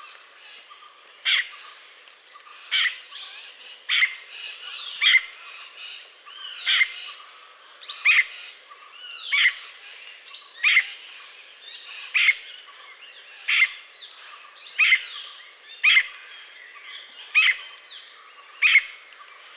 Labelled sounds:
Jungle Babbler (Argya striata)